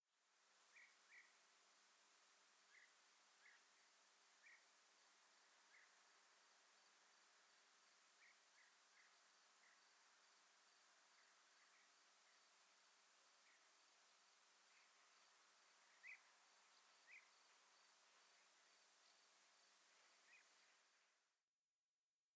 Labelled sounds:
European Bee-eater (Merops apiaster)
- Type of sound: nocturnal flight call
- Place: Baix Camp (near Riudecols), Tarragona, Catalunya, Spain
- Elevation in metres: 320
- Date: 2020-09-17 07:00